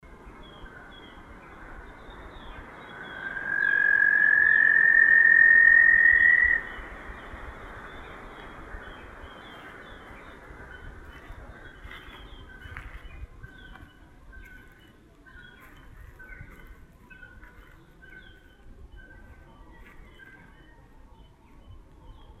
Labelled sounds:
Scaly-throated Honeyguide (Indicator variegatus)
- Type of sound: song
- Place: Dlinza Forest, Eshowe, South Africa
- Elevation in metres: 500
- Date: 2013-10-05 10:30